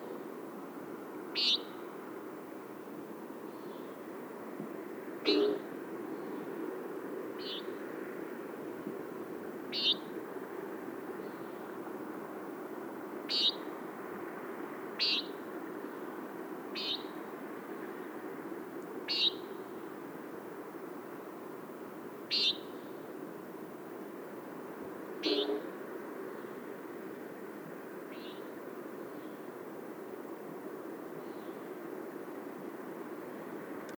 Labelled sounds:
Common Nighthawk (Chordeiles minor)
- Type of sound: call